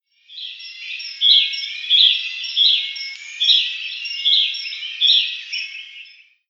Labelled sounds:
Yellow-bellied Bulbul (Alophoixus phaeocephalus)
- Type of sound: song
- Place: nr. Lesan Protection Forest, Kabupaten Berau, Kalimantan Timur, Indonesia
- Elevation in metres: 90
- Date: 2019-07-06 08:30